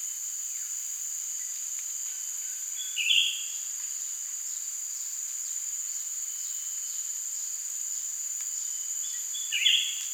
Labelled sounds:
Blue-winged Leafbird (Chloropsis moluccensis)
- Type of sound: song